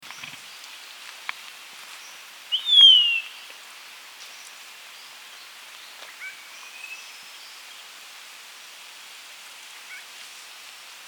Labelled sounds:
Waller's Starling (Onychognathus walleri)
- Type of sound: call
- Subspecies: walleri
- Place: Magamba Forest, Mazumbai Forest Reserve, Tanga, Tanzania
- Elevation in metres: 1700
- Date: 2017-10-22 12:57